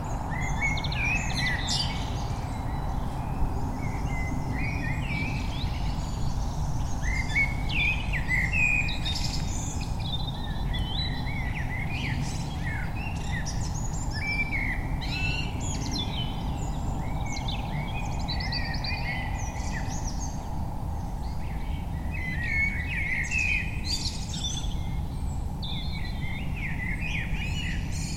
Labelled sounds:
Common Blackbird (Turdus merula)
- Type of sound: song
- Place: Kapellen, Antwerpen, Vlaams Gewest, Belgium
- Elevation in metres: 10
- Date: 2015-04-13 21:30